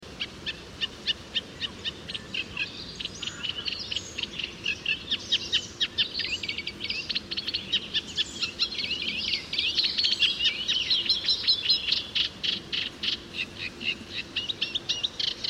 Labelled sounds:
Eurasian Reed Warbler (Acrocephalus scirpaceus)
- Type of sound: song
- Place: Birieux, Ain, Auvergne-Rhône-Alpes, France
- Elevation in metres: 280
- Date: 2018-05-26 07:30